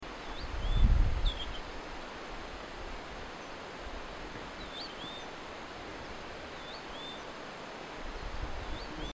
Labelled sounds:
Red-rumped Parrot (Psephotus haematonotus)
- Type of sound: call
- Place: Ouyen, Mildura Rural City, Victoria, Australia
- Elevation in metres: 60
- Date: 2016-08-13 17:00
- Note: Two birds calling from trees beside a dirt road. They sound like either Mulga or Red-rumped Parrot to me